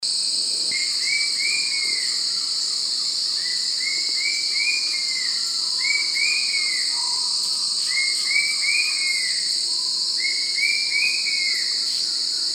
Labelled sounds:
Citron-bellied Attila (Attila citriniventris)
- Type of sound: song
- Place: Rio Javarí, AM. Reserva Natural Palmarí, Brazil
- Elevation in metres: 80
- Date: 2003-09-22 16:14
- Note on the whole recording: Terra firme forest behind lodge - natural - in canopy - probably same bird as in XC200442